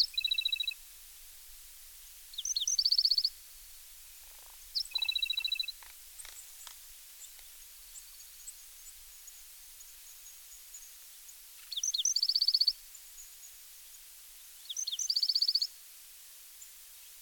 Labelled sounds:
Black-throated Sparrow (Amphispiza bilineata)
- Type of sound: song